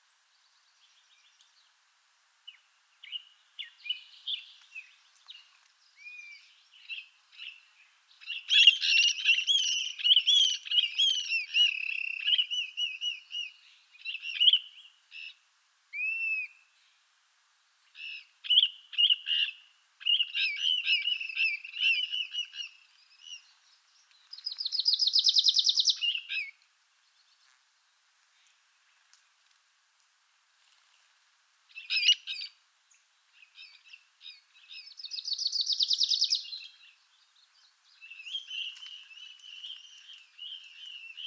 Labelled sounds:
Dusky-capped Flycatcher (Myiarchus tuberculifer)